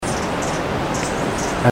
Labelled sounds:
White-vented Plumeleteer (Chalybura buffonii)
- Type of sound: call
- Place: Jardin Encantado (San Francisco, Cundinamarca), Colombia
- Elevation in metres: 1500
- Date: 2011-12-31 14:00